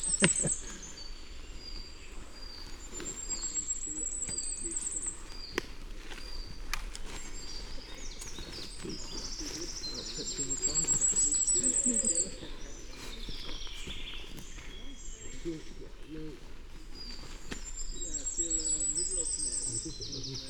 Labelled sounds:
Common Firecrest (Regulus ignicapilla)